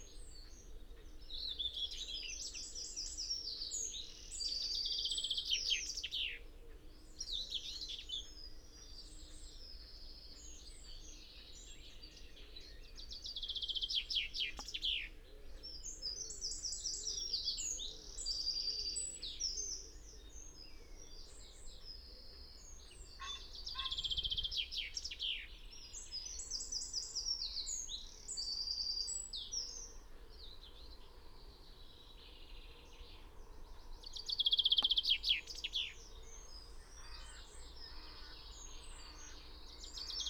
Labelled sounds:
Common Chaffinch (Fringilla coelebs)
- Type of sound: song